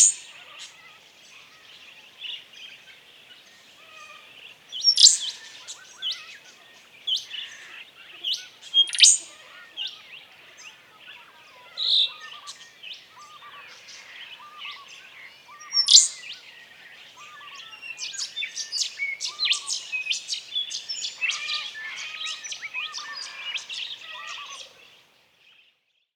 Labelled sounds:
Rufous Songlark (Cincloramphus mathewsi)